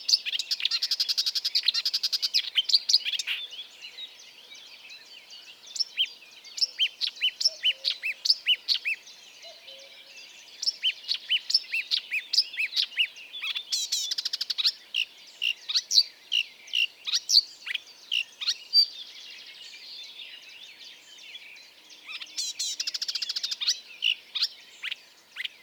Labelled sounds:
Marsh Warbler (Acrocephalus palustris)